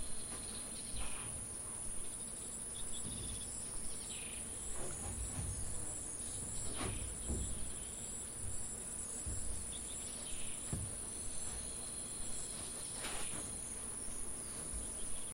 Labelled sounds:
Chattering Cisticola (Cisticola anonymus)
- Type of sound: song